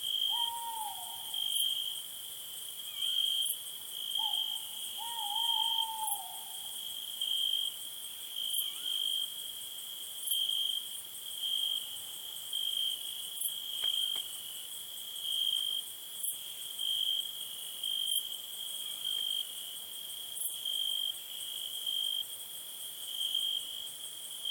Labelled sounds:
Tawny Owl (Strix aluco)
- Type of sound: song